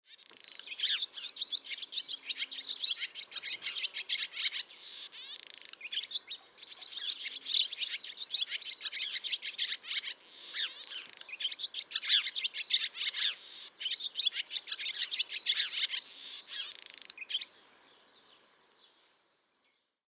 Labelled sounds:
Barn Swallow (Hirundo rustica)
- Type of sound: song
- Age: adult
- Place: Össby, Öland, Sweden
- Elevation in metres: 0
- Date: 2019-05-11 11:47